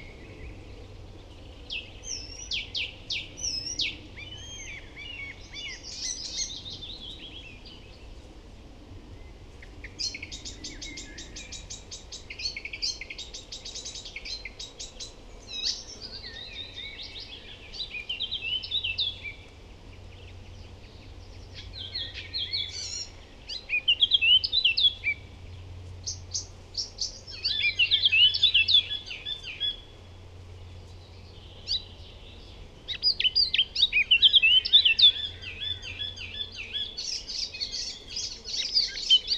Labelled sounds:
Icterine Warbler (Hippolais icterina)
- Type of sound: song